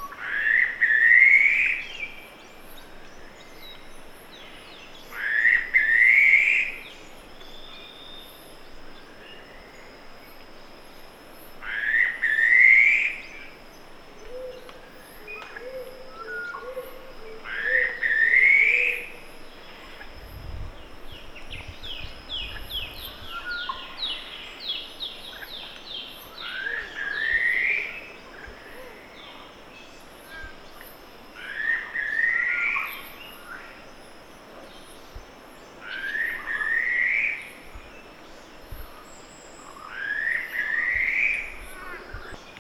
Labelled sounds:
Black-faced Pitta (Pitta anerythra)
- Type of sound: song